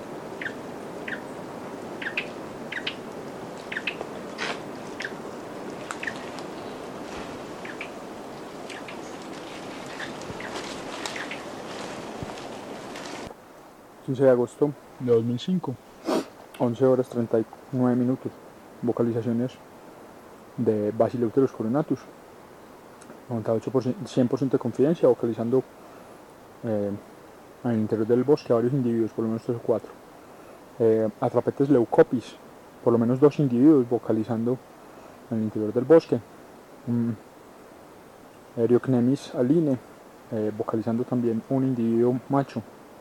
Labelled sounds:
Emerald-bellied Puffleg (Eriocnemis aline)
- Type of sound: song